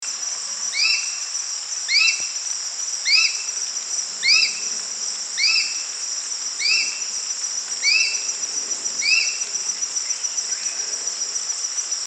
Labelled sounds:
Shikra (Accipiter badius)
- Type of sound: flight call
- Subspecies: polyzonoides
- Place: Dzalamyama - s of lodge nr dambo, Central Region, Malawi
- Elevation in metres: 1200
- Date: 2015-12-12 14:08